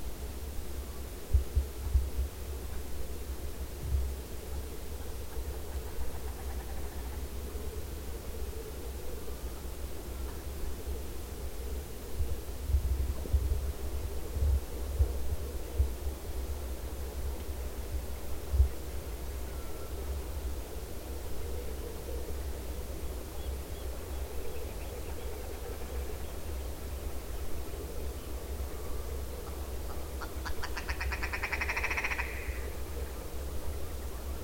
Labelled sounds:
Willow Ptarmigan (Lagopus lagopus)
- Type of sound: display